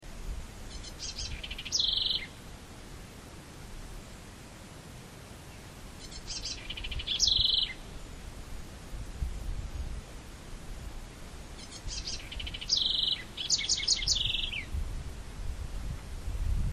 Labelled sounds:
House Wren (Troglodytes aedon)
- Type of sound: song
- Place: PARNA da Lagoa do Peixe, Tavares, Rio Grande do Sul, Brazil
- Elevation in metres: 0
- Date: 2011-09-21 08:00